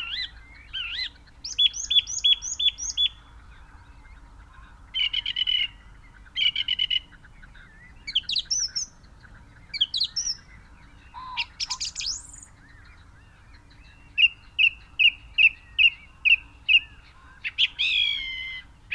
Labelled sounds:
Song Thrush (Turdus philomelos)
- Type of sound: song